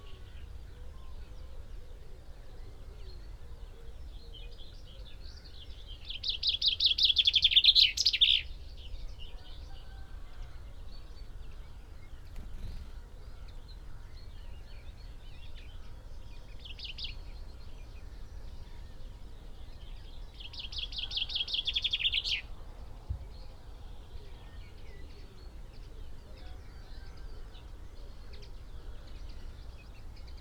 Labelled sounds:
Common Chiffchaff (Phylloscopus collybita)